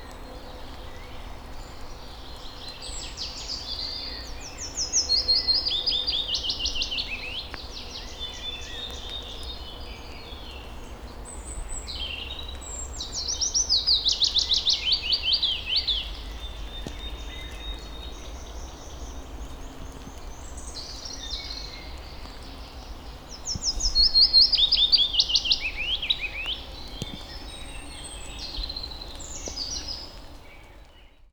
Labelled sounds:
Willow Warbler (Phylloscopus trochilus)
- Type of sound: song